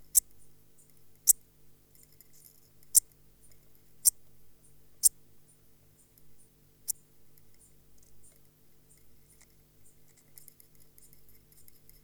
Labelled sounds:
Epirus Marbled Bush-cricket (Eupholidoptera epirotica)
- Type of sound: calling song